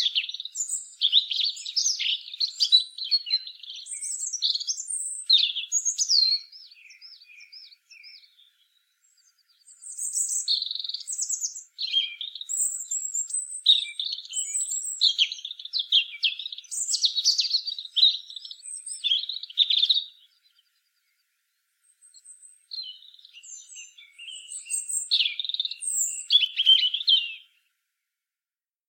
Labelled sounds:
European Robin (Erithacus rubecula)
- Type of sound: song